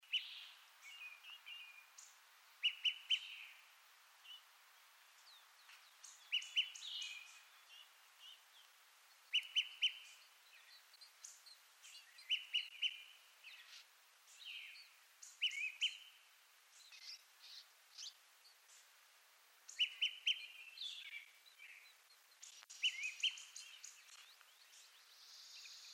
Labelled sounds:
Olive-sided Flycatcher (Contopus cooperi)
- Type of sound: call
- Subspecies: majorinus
- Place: Arrastre Creek, upper, San Bernardino Mountains, San Bernardino, California, United States
- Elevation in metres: 2200
- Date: 2000-05-24 11:00
- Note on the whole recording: 2nd recording of this individual; pip-pip-pip calls